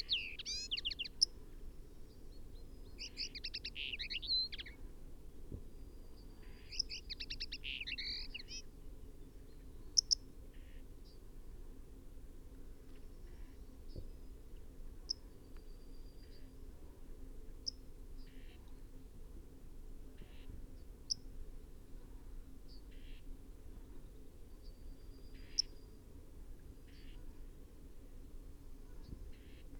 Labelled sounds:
Common Linnet (Linaria cannabina)
- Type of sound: song